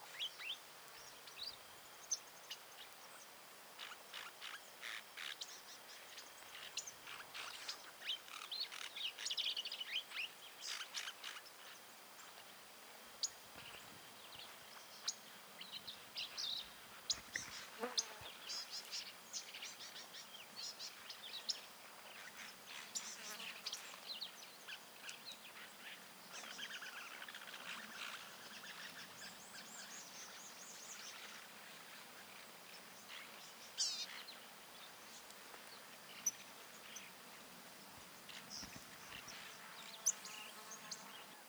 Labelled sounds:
Lark Sparrow (Chondestes grammacus)
- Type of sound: song